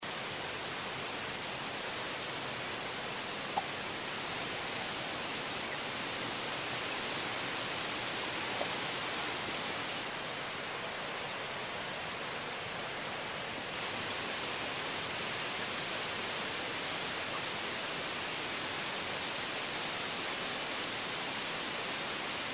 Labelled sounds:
Hazel Grouse (Tetrastes bonasia)
- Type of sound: call
- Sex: female
- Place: Permskiy Rayon, Perm Krai, Russian Federation
- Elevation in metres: 150
- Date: 2018-09-20 15:00